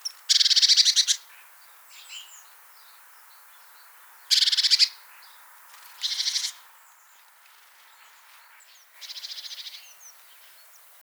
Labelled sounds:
Eurasian Blue Tit (Cyanistes caeruleus)
- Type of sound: alarm call
- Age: adult
- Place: Kirchstr. 23, Hagenheim/Hofstetten, near Landsberg, Oberbayern, Bayern, Germany
- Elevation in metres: 650
- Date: 2022-12-30 09:04
- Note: a pair of Blue Tits at the feeding place